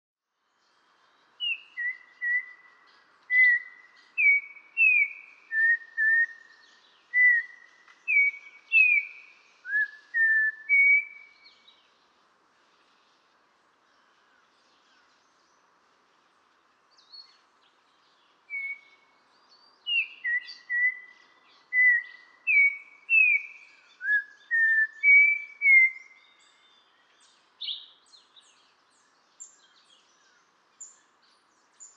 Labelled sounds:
Yellow-backed Oriole (Icterus chrysater)
- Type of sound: song
- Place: Metropolitan Park, Panama city, Panama
- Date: 2015-03-08 06:00